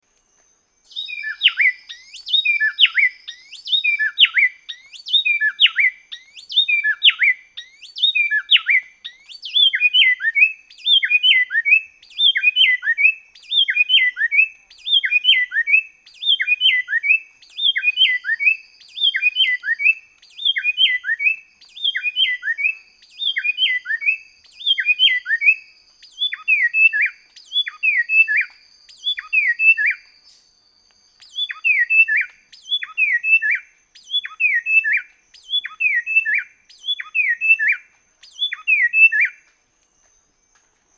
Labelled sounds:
Sooty-headed Wren (Pheugopedius spadix)
- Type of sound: song
- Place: Panama Cerro Pirre, northwestern slope upper camp, Darien, Panama
- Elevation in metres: 1100
- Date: 2013-03-21 13:00